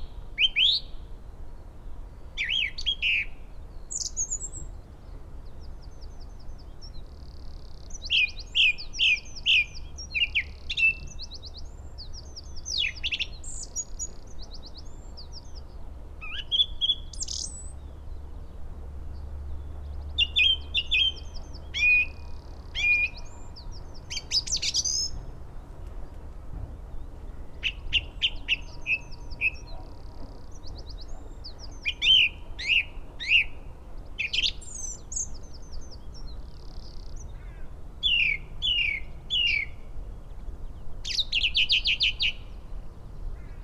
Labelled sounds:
Song Thrush (Turdus philomelos)
- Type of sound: song